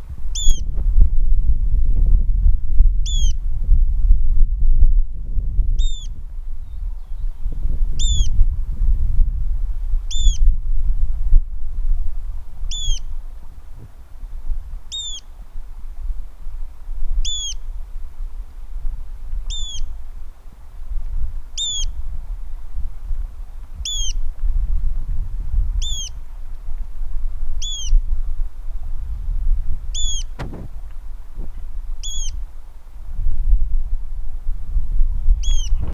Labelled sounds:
White-chinned Thistletail (Asthenes fuliginosa)
- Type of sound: call